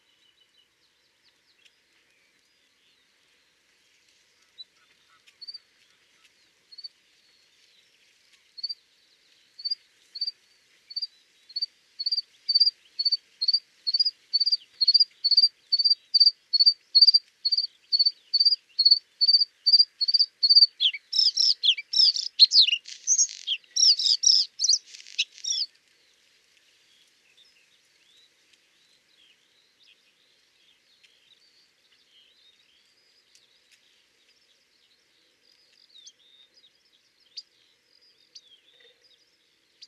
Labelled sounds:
Bluethroat (Luscinia svecica)
- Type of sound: song